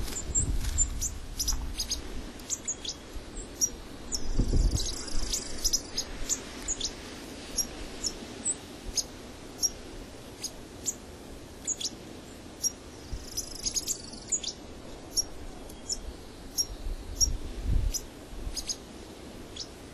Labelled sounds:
White-crowned Sparrow (Zonotrichia leucophrys)
- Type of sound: call
- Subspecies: pugetensis
- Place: Fort Rodd Hill, Victoria, Vancouver Island, British Columbia, Canada
- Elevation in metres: 0
- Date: 2011-04-29 14:00
- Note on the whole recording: Vocalizations given during close interaction between two individuals, including much posturing behaviour. In background are high trills (as at 0:01 and 0:05) given by a third White-crowned Sparrow which was perched ~10 metres away from the two interacting birds